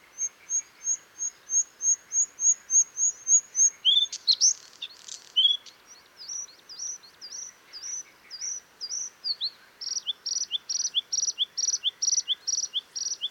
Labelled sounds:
Bluethroat (Luscinia svecica)
- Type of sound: song